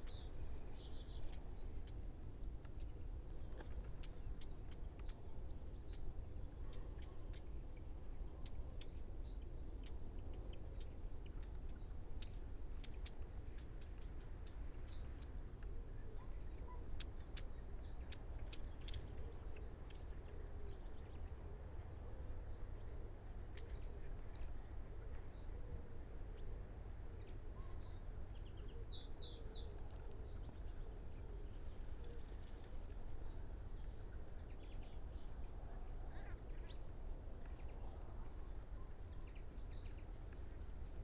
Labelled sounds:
Long-tailed Tit (Aegithalos caudatus)
- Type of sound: call